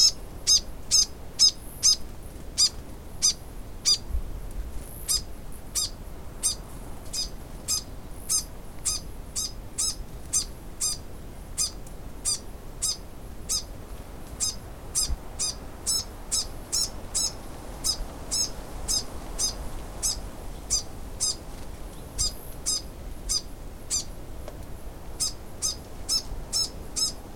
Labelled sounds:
New Zealand Fantail (Rhipidura fuliginosa)
- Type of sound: call